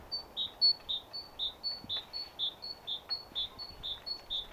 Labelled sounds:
Great Tit (Parus major)
- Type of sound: song
- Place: Great Britain (near Beckley), Oxfordshire, England, United Kingdom
- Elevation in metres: 90
- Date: 2021-01-23 11:46
- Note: Comments: None. Recording modifications: No edits. Recorded using Olympus LS-P1. Habitat (inc. vegetation and level): A village. Behaviour: Bird singing from a tree. Sex (with ID cues): None. Weather and other conditions: Cloudy morning. Comments on other birds: None